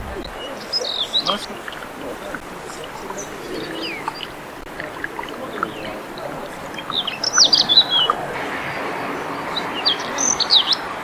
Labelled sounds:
Daurian Redstart (Phoenicurus auroreus)
- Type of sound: song
- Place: Lulang, Xizang, China
- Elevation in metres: 2900
- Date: 2014-07-15 11:30